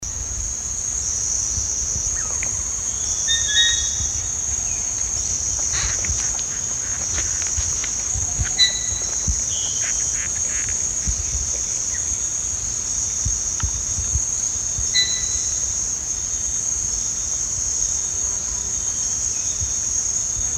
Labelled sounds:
Black-headed Parrot (Pionites melanocephalus)
- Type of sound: duet
- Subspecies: pallidus
- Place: Orellana: 'Maxus' road km 37 (27 km SSE Pompeya), Ecuador
- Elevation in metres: 250
- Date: 1994-07-14 17:30